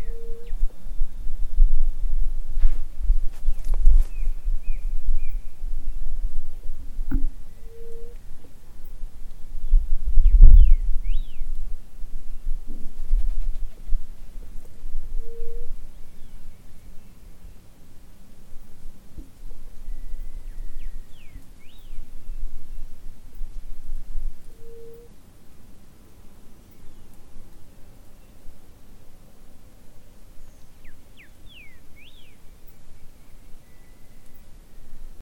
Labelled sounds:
White-tipped Dove (Leptotila verreauxi)
- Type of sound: call